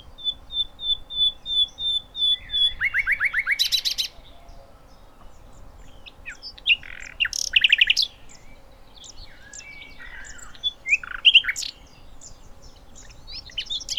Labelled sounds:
Common Nightingale (Luscinia megarhynchos)
- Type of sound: song